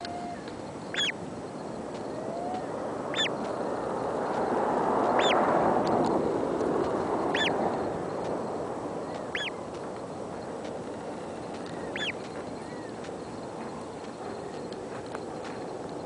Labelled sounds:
Peruvian Tern (Sternula lorata)
- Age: juvenile
- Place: Mejillones, Antofagasta, Región de Antofagasta, Chile
- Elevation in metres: 20
- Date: 2014-08-08 00:00
- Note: the sound was extracted from a video. no editing was done. the recording was made at the time the chicken was hatching. the adult was near the nest. the habitat is the coastal desert, just rocks and sand. one had two eggs are unhatched and the other had broken the shell and chicken peeped